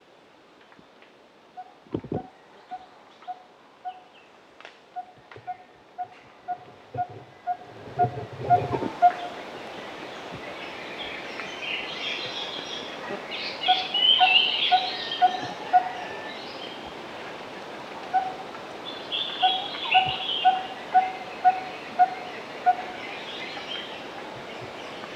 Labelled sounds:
Coppersmith Barbet (Psilopogon haemacephalus)
- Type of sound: song
- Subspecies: roseus
- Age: adult
- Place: Kaliurang Timur, Pakem, Sleman, DI Yogyakarta, Indonesia
- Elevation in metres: 900
- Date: 2021-07-28 08:30
- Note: Zoom H5 + Zoom SGH-6 Shotgun Capsule. High pass limit 12 dB at 500 hz, low pass limit 12dB at 3000 hz